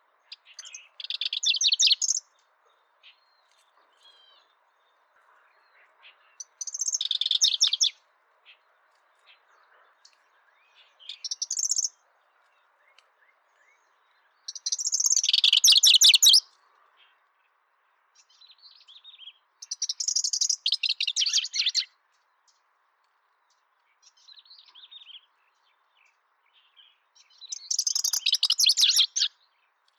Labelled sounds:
Pallas's Grasshopper Warbler (Helopsaltes certhiola)
- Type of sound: subsong
- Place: Lok Ma Chau, New Territories, Hong Kong, China
- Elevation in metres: 5
- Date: 2003-01-19 09:30
- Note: In fish pond edge long grass. 8dB NR 24dB HP 1kHz norm. Heavily edited due to loud truck noise. Gaps removed. Unfortunately, 2 strophes peak out